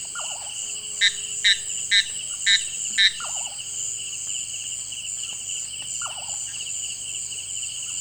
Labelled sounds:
Jerdon's Nightjar (Caprimulgus atripennis)
- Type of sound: song
- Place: Yala NP, Hambantota, Southern Province, Sri Lanka
- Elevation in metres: 40
- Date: 2015-01-19 19:00
- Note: distant song